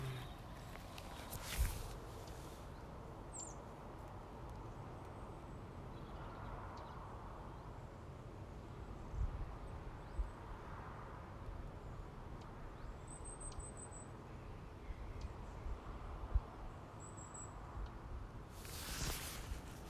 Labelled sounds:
Dusky Warbler (Phylloscopus fuscatus)
- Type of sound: call
- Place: North Norfolk District (near Trimingham), Norfolk, England, United Kingdom
- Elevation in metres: 60
- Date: 2018-10-16 08:00